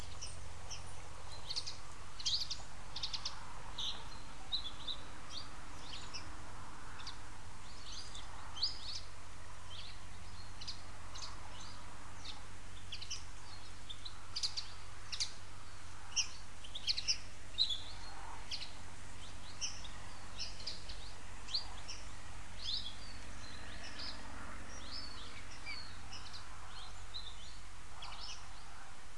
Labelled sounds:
Common Linnet (Linaria cannabina)
- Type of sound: flight call
- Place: Miszkowice (near Bukówka), Kamienna Góra County, Lower Silesian Voivodeship, Poland
- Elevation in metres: 550
- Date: 2020-10-10 7:40